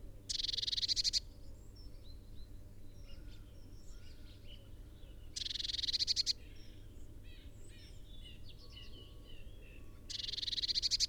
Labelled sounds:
Eurasian Blue Tit (Cyanistes caeruleus)
- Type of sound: call